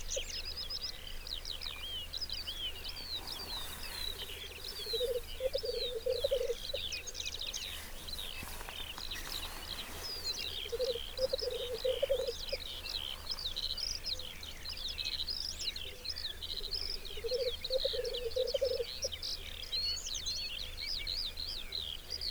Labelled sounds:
Black Grouse (Lyrurus tetrix)
- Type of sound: song